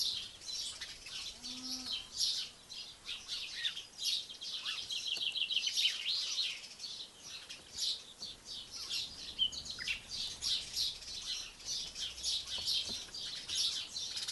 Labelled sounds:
House Sparrow (Passer domesticus)